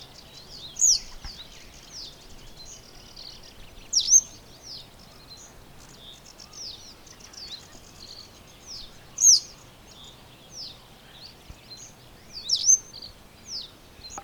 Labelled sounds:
Citrine Wagtail (Motacilla citreola)
- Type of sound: call
- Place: Gmina Jabłonka (near Chyżne), Powiat nowotarski, Małopolskie, Poland
- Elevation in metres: 600
- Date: 2020-06-04 07:00